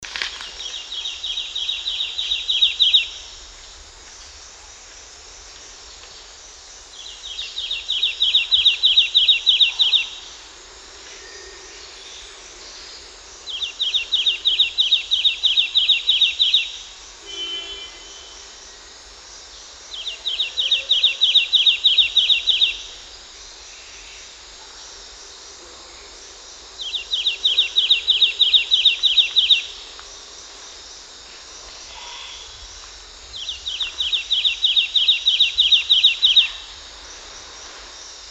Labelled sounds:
Lemon-chested Greenlet (Hylophilus thoracicus)
- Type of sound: song
- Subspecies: griseiventris
- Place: Fredberg logging road, Sipaliwini, Suriname
- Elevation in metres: 90
- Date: 2019-07-28 09:52